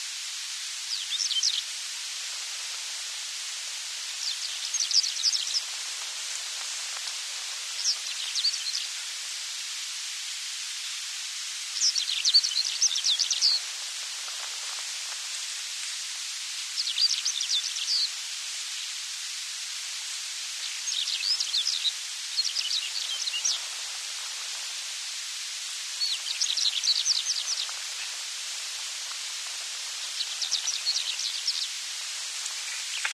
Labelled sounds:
Asian Short-toed Lark (Alaudala cheleensis)
- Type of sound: song
- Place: zhangguanying, Zhangjiakou, Hebei, China
- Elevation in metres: 500
- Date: 2023-03-18 17:41